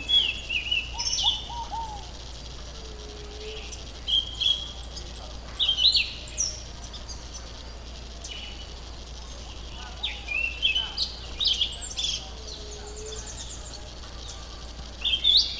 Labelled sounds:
Ruddy Pigeon (Patagioenas subvinacea)
- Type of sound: song